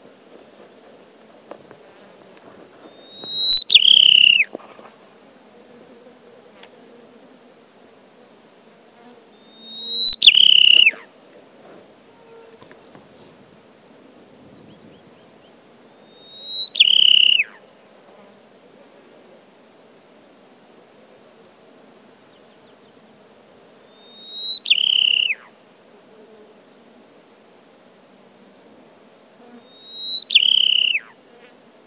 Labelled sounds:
African Rock Pipit (Anthus crenatus)
- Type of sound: song